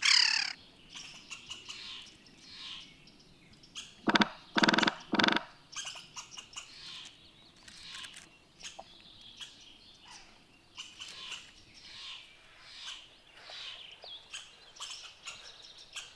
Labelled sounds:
Williamson's Sapsucker (Sphyrapicus thyroideus)
- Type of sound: call